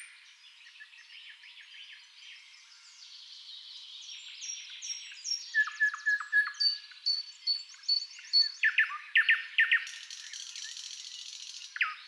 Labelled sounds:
Thrush Nightingale (Luscinia luscinia)
- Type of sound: song